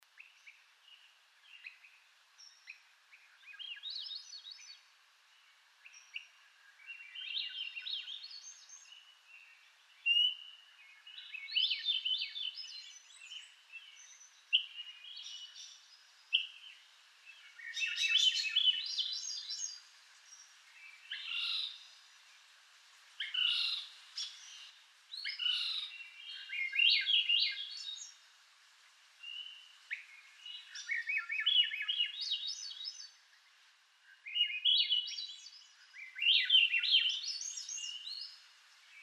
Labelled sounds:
Swainson's Thrush (Catharus ustulatus)
- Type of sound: call, song
- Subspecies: swainsoni
- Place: Lower Penstemon CG, South Hills, Idaho, United States
- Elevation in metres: 2000
- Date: 2018-06-13 20:45